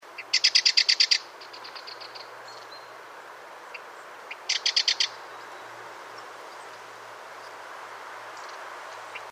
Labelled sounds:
Sardinian Warbler (Curruca melanocephala)
- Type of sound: call
- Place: El Bruc, Anoia, Catalunya, Spain
- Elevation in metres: 600
- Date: 2012-12-03 13:36